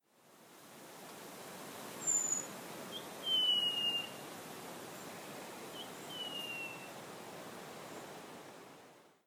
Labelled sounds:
Red-tailed Ant Thrush (Neocossyphus rufus)
- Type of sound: song
- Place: Karancha trail, Arabuko-Sokoke Forest, Kilifi County, Kenya
- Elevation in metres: 40
- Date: 2017-08-27 12:15
- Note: Amplified, filtered to reduce background noise, using Audacity. iPhone 5S